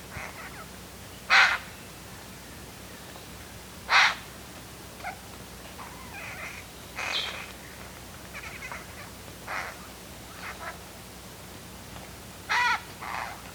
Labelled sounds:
Crested Satinbird (Cnemophilus macgregorii)
- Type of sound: call